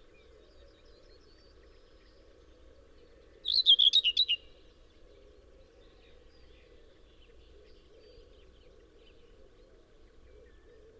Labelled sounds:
Common Whitethroat (Curruca communis)